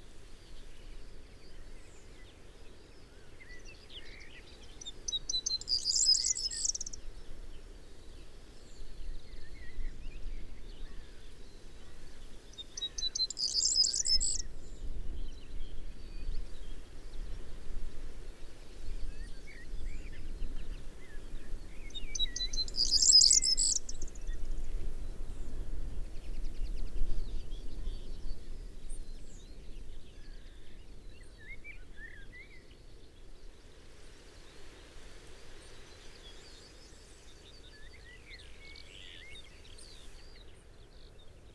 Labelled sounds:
Corn Bunting (Emberiza calandra)
- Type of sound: song